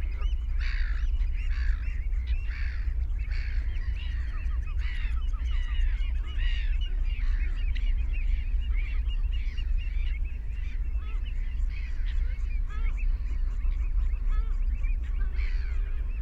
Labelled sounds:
Black-headed Gull (Chroicocephalus ridibundus)